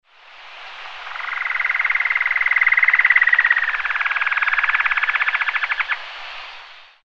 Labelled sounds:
Great Antshrike (Taraba major)
- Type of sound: song
- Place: San Javier-Arrocera Carlen, Santa Fe, Argentina
- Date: 2005-03-11